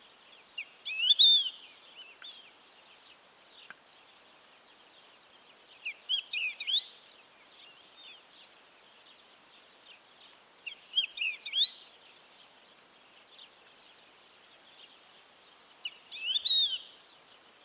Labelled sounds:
Thekla's Lark (Galerida theklae)
- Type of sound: call